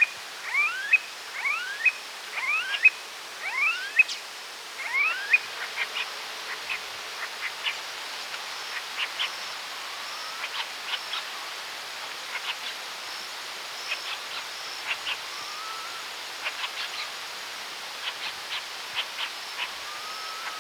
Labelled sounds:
Smooth-billed Ani (Crotophaga ani)